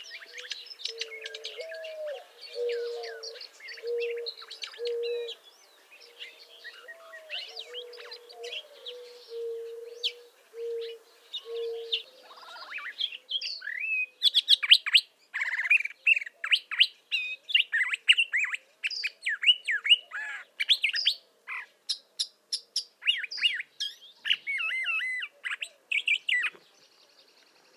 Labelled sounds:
Curve-billed Thrasher (Toxostoma curvirostre)